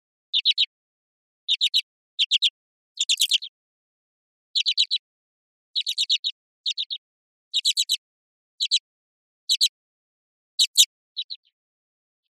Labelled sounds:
Common Redpoll (Acanthis flammea)
- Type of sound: flight call
- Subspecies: cabaret
- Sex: male
- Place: Vysoké Tatry, Poprad, Prešovský kraj, Slovakia
- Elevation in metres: 1800
- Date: 2017-05-08 14:00
- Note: in breeding subcolony